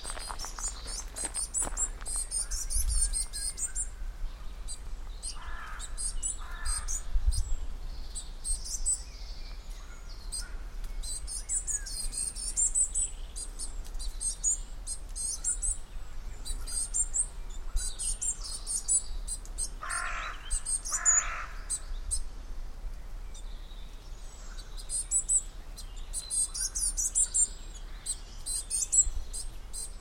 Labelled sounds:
Coal Tit (Periparus ater)
- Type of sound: begging call